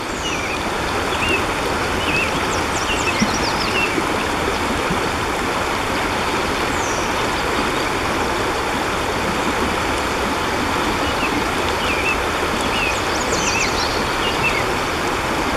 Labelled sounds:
Summer Tanager (Piranga rubra)
- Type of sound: song
- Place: Española, Rio Arriba County, New Mexico, United States
- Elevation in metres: 1700
- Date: 2021-07-14 08:30